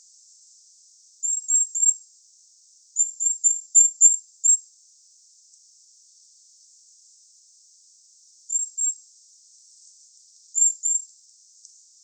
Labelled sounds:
Common Firecrest (Regulus ignicapilla)
- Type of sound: contact call